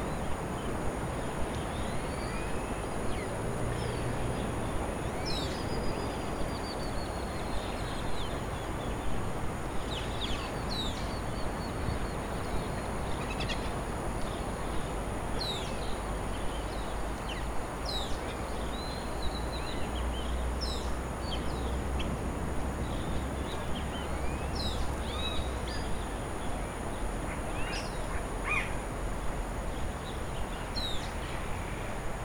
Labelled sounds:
Boat-billed Flycatcher (Megarynchus pitangua)
- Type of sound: call